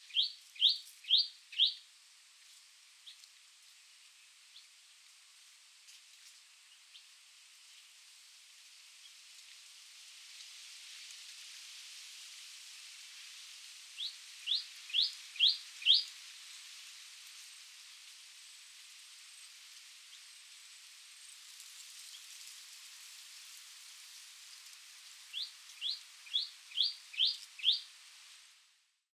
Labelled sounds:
Clicking Shrike-babbler (Pteruthius intermedius)
- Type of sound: song